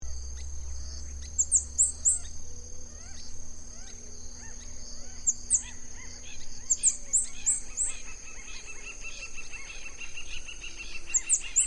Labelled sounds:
White-chinned Sapphire (Chlorestes cyanus)
- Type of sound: song
- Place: Reserva Ecológica de Guapi Açu (REGUA), RJ, Brazil
- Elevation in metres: 30
- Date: 2011-11-14 16:26
- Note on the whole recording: Typical, natural song from a bird perched about 5m up on a tree branch above the main footpath near the wetland ponds